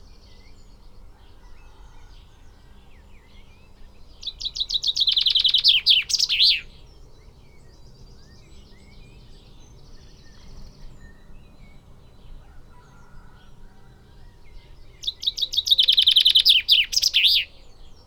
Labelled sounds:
Common Chaffinch (Fringilla coelebs)
- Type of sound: song